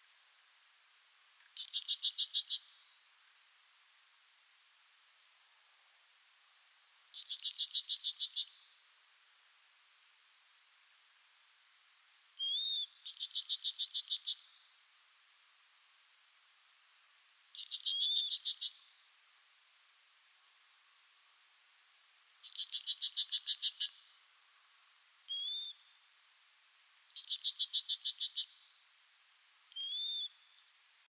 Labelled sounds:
Black-tailed Gnatcatcher (Polioptila melanura)
- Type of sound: song